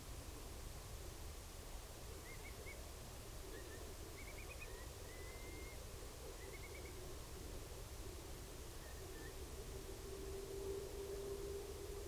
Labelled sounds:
Eurasian Whimbrel (Numenius phaeopus)
- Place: Tjele, Viborg Municipality, Central Denmark Region, Denmark
- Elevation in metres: 10
- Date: 2023-05-04 00:30
- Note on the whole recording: Whisle notes and calls